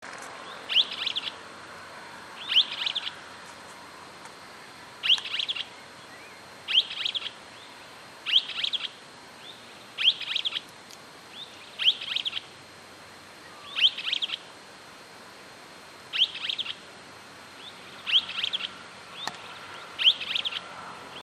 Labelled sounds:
Streaked Flycatcher (Myiodynastes maculatus)
- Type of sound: song
- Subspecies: solitarius
- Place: Viçosa, Minas Gerais, Brazil
- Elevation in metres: 800
- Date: 2011-09-19 11:30